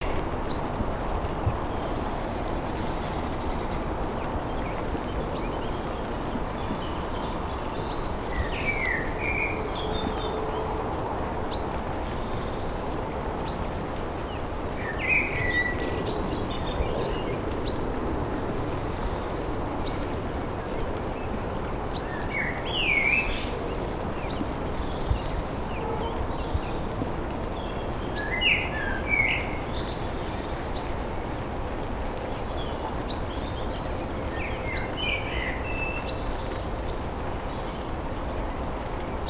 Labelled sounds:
Goldcrest (Regulus regulus)
- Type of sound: call, song
- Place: Dublin, Dublin City, County Dublin, Ireland
- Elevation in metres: 30
- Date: 2017-05-27 08:00